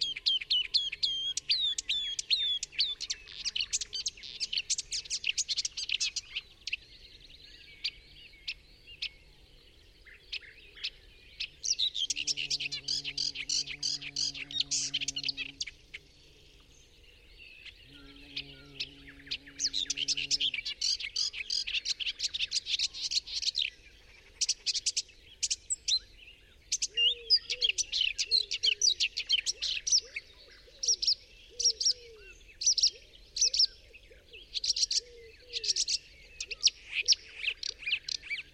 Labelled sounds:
Marsh Warbler (Acrocephalus palustris)
- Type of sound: song